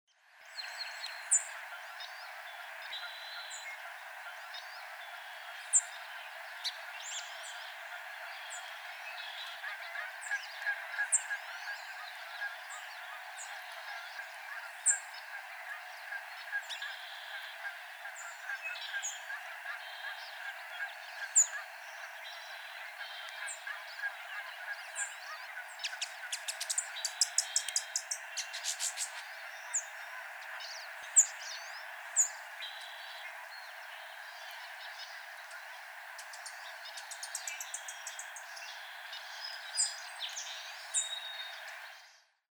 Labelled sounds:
Savannah Sparrow (Passerculus sandwichensis)
- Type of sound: call
- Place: Juanita Bay Park, King County, WA, United States
- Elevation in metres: 5
- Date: 2009-04-21 8:25
- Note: High chirping series at 26 and 36 seconds from Song Sparrow